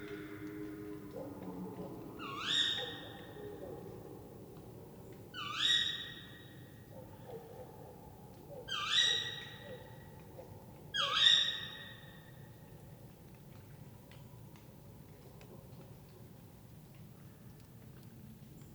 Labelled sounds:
Tawny Owl (Strix aluco)
- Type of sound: alarm call